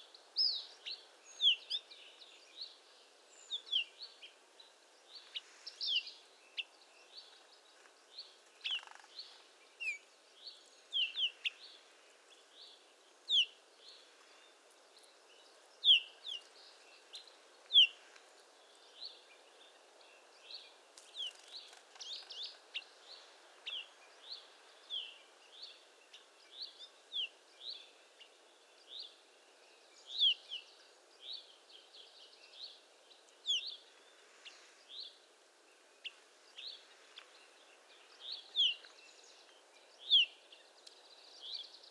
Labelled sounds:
Olive Warbler (Peucedramus taeniatus)
- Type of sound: call